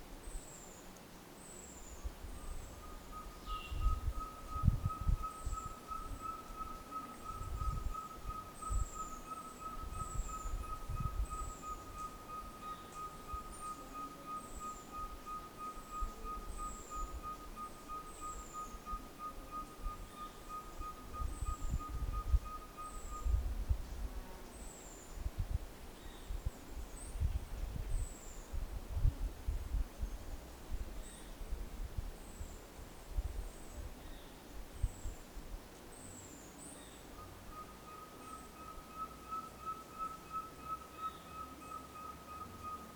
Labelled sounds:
Andean Pygmy Owl (Glaucidium jardinii)
- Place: Villamaría, Caldas, Colombia
- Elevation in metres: 3100
- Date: 2021-02-17 10:00